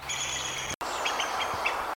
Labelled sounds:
Iberian Green Woodpecker (Picus sharpei)
- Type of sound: call
- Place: La Janda (near El Cañal), Cádiz, Andalucía, Spain
- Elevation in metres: 60
- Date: 2021-10-13 08:00